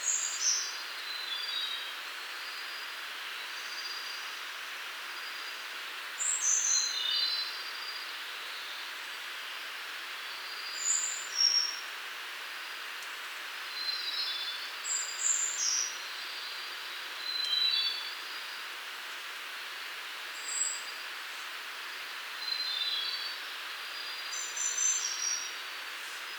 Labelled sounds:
Snowy-browed Flycatcher (Ficedula hyperythra)
- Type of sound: call